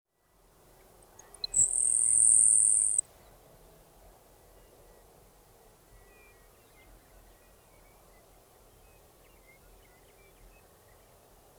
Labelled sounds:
Grasshopper Sparrow (Ammodramus savannarum)
- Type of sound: song
- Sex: male
- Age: adult
- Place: Soap Lake, Grant County, Washington, United States
- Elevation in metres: 340
- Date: 1983-05-01 10:00
- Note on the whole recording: EC9P mic (mono) with Marantz tape deck